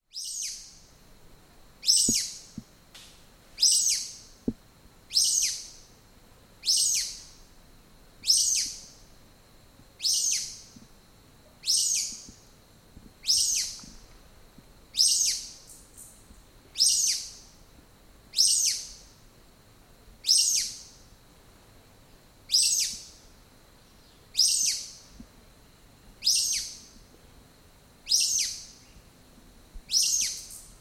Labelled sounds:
Sulphur-bellied Flycatcher (Myiodynastes luteiventris)
- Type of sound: call
- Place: Tayasul, San Miguel, Flores, Petén Department, Guatemala
- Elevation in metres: 110
- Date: 2018-08-02 08:30